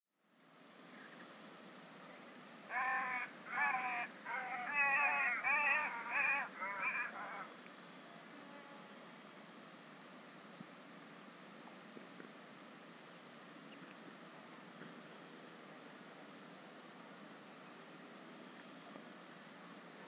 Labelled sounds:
Little Crow (Corvus bennetti)
- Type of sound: call
- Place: Paroo Darling National Park, New South Wales, Australia
- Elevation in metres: 120
- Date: 2020-08-27 18:30